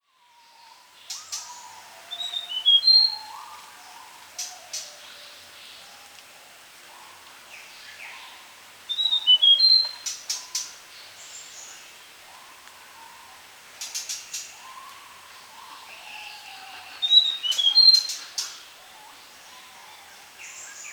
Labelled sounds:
Yellow-bellied Warbler (Abroscopus superciliaris)
- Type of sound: song
- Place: Khlong Suan, Khlong Saeng Wildlife Sanctuary, Suratthani Province, Thailand
- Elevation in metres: 110
- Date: 2016-02-09 10:00
- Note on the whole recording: Given the nearby call of a female Cyornis Sp., I used playback to ascertain the species of the singing bird, which proved to be YBWA